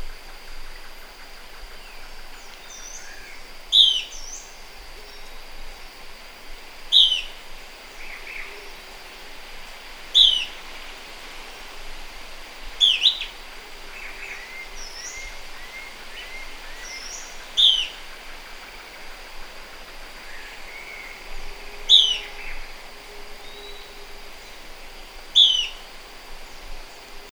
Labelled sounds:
Euler's Flycatcher (Lathrotriccus euleri)
- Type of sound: canto